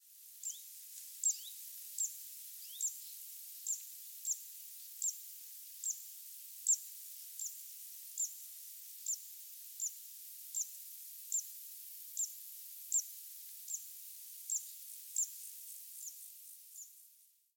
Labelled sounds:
Zitting Cisticola (Cisticola juncidis)
- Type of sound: song
- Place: Groesbeek, Groesbeek, Gelderland, Netherlands
- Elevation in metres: 0
- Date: 2016-08-01 11:31